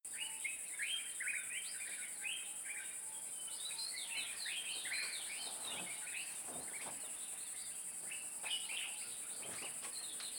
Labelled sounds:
Common Bulbul (Pycnonotus barbatus)
- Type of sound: song
- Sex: male
- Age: adult
- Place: Mbam et Djerem National Park, WCS headquarters, Cameroon
- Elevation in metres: 850
- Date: 2019-03-13 06:00
- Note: Same male as XC530254, but 5 minutes later